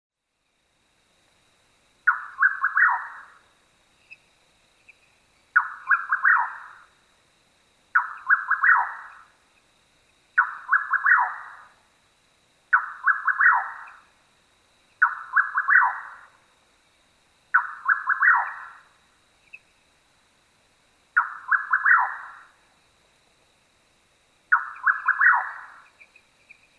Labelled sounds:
Rufous Nightjar (Antrostomus rufus)
- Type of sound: Song
- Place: Lagunas del Cielo, Serrania de Acambuco, Tartagal, Salta, Argentina